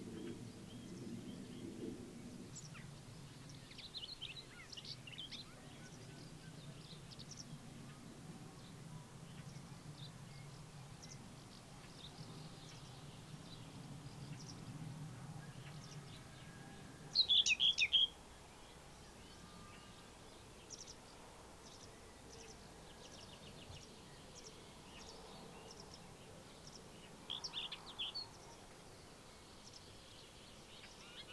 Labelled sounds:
Common Whitethroat (Curruca communis)